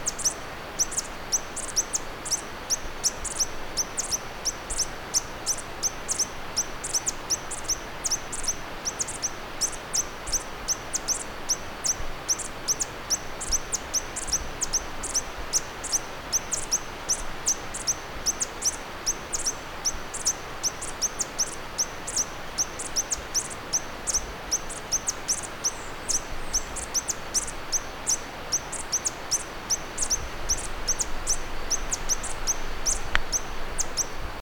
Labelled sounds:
Rufous-gaped Hillstar (Urochroa bougueri)
- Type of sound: call